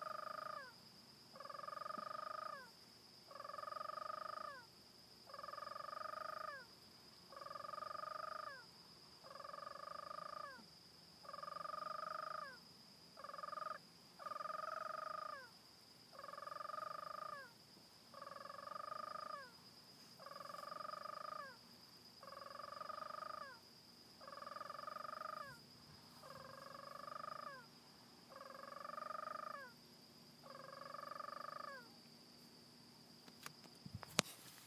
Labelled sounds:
Ash-throated Crake (Mustelirallus albicollis)
- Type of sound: song